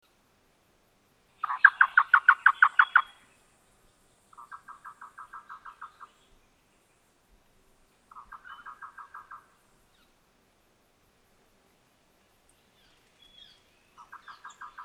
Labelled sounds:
White-eared Honeyeater (Nesoptilotis leucotis)
- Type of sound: song
- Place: Glen Davis Road, below Capertee, New South Wales, Australia
- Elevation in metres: 700
- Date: 2016-01-10 10:00
- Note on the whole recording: songs from a bird moving fairly low through tall mixed woodland